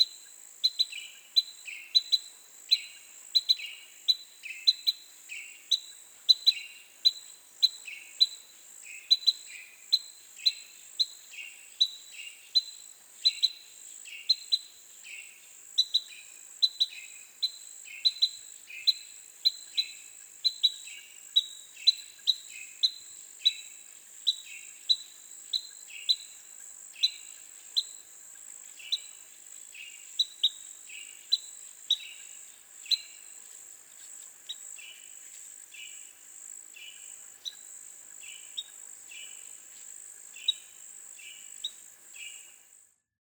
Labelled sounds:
Carolina Wren (Thryothorus ludovicianus)
- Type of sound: call